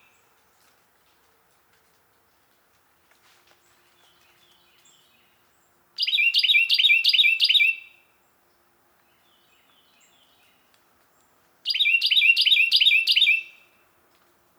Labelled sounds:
Carolina Wren (Thryothorus ludovicianus)
- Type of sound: song